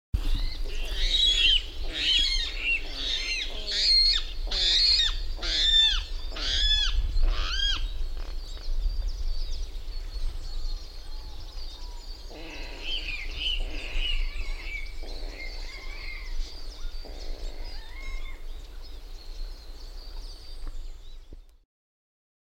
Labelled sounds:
Water Rail (Rallus aquaticus)
- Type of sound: call
- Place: Gmina Iłowo-Osada (near Iłowo-Osada), działdowski, warmińsko-mazurskie, Poland
- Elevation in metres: 140
- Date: 2017-04-08 09:30